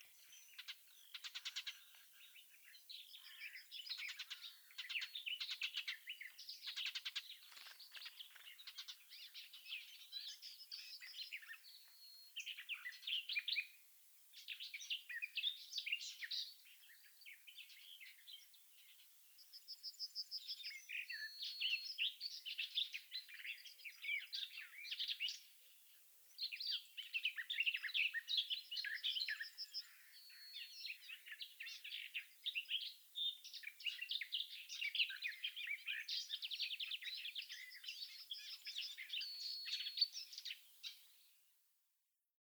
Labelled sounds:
Garden Warbler (Sylvia borin)
- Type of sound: song